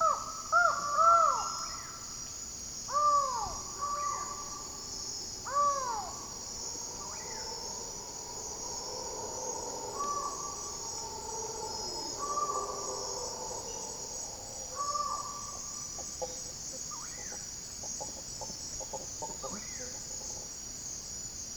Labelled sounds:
Collared Forest Falcon (Micrastur semitorquatus)
- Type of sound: duet